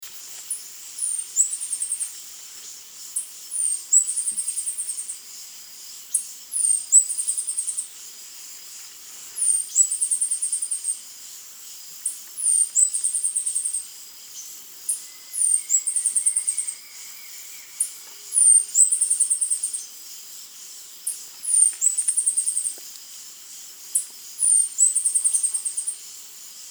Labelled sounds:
Sao Francisco Sparrow (Arremon franciscanus)
- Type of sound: song
- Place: Cavernas do Peruaçu National Park, Brazil
- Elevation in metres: 800
- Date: 2002-02-09 10:43
- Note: at transition between semi-deciduous forest and caatinga